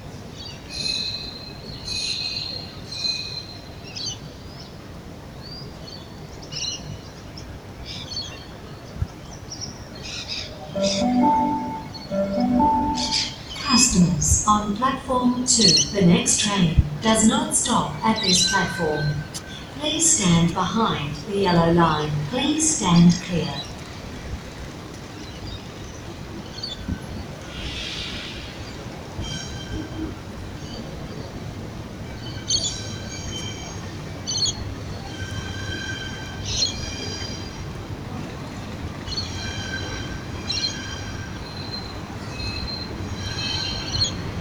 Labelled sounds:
Magpie-lark (Grallina cyanoleuca)
- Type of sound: call
- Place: Penrith, Penrith City Council, New South Wales, Australia
- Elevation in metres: 30
- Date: 2018-12-15 07:10